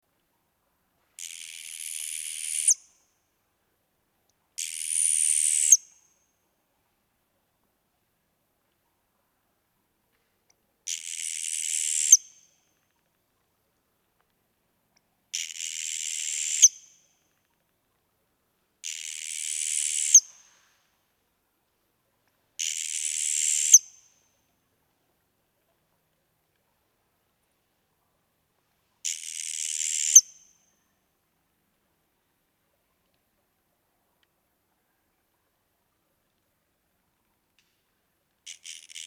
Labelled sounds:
Greater Sooty Owl (Tyto tenebricosa)
- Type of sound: call
- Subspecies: tenebricosa
- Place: Bunyip State Park, Victoria, Australia
- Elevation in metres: 140
- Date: 2016-01-19 23:00